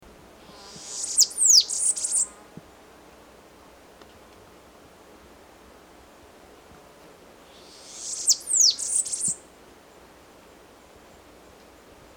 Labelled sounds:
Bananaquit (Coereba flaveola)
- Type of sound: song
- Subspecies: alleni
- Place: Novo Progresso, State of Pará, Brazil
- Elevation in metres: 260
- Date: 2019-06-18 07:00